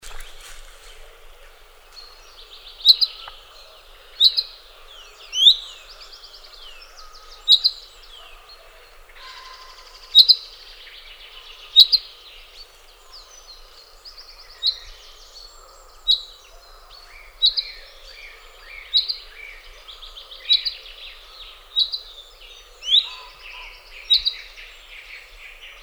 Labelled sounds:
Common Chaffinch (Fringilla coelebs)
- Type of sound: call
- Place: Mundford, Norfolk, United Kingdom
- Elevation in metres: 20
- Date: 2013-04-02 07:30